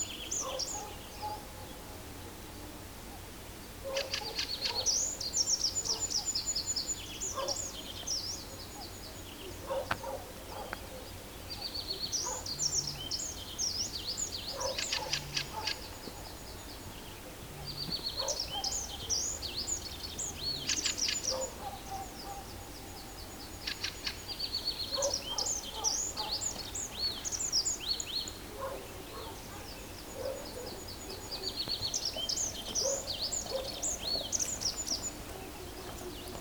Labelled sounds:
Olive-backed Pipit (Anthus hodgsoni)
- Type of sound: song